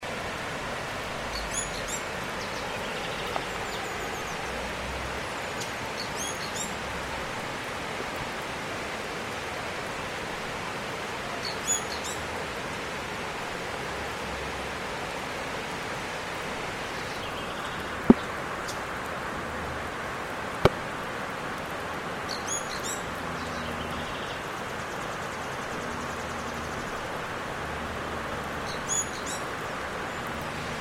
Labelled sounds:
Crested Ant Tanager (Habia cristata)
- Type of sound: song
- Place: Las Tangaras. El Carmen. Choco, Colombia
- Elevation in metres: 1300
- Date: 2012-07-30 07:00